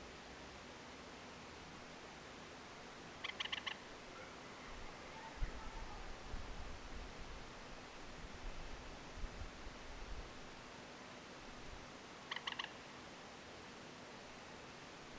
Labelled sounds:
Common Moorhen (Gallinula chloropus)
- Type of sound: nocturnal flight call
- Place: Valencia city, Comunidad Valenciana, Spain
- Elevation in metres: 10
- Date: 2020-05-04 00:59